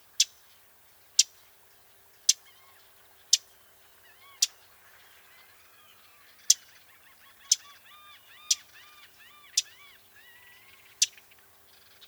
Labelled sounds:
Common Yellowthroat (Geothlypis trichas)
- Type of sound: call